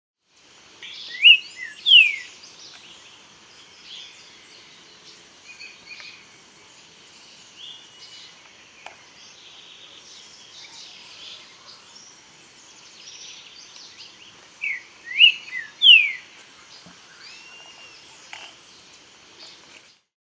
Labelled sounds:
Streaked Saltator (Saltator striatipectus)
- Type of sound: song
- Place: Ibagué, Tolima, Colombia
- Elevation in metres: 1200
- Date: 2016-09-16 08:20